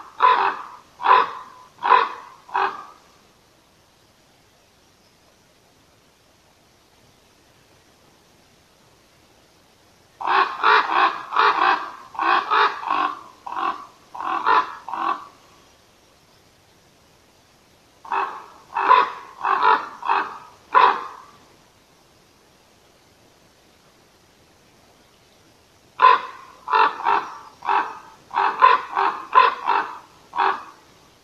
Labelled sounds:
Northern Raven (Corvus corax)
- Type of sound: call